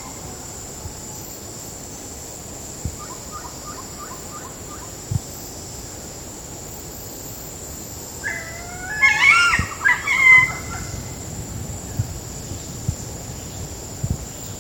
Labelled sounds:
Biak Scrubfowl (Megapodius geelvinkianus)
- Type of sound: song